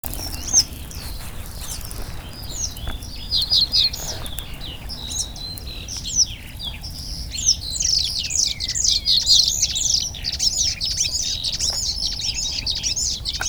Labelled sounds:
Western Yellow Wagtail (Motacilla flava)
- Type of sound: song
- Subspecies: beema
- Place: Abzelilovskiy rayon, Respublika Bashkortostan, Russian Federation
- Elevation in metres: 400
- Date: 2016-05-06 06:30